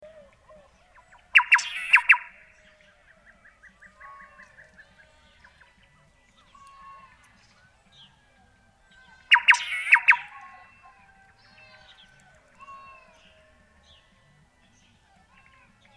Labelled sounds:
Crimson-breasted Shrike (Laniarius atrococcineus)
- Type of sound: duet, song
- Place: Road to Sioma-Ngwezi NP, Sioma, Western Province, Zambia
- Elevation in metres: 1000
- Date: 2022-10-19 07:00